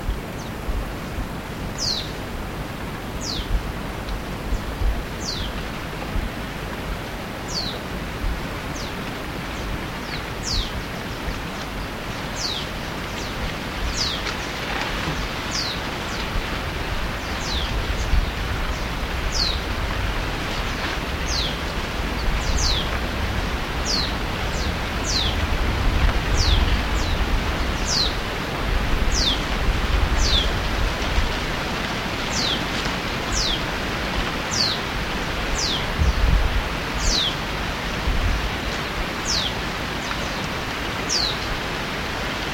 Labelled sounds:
Ambon White-eye (Zosterops kuehni)
- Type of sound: call